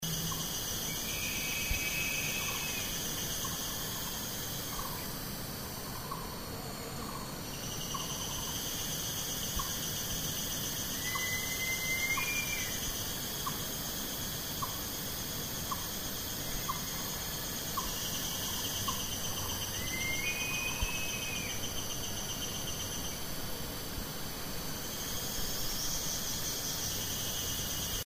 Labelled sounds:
Crested Serpent Eagle (Spilornis cheela)
- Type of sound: call
- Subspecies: hoya
- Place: Fuyuan Forest Park, Hualien County, Taiwan
- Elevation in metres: 350
- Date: 2012-03-29 11:30
- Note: interesting one-noted call heard majorly in the breeding season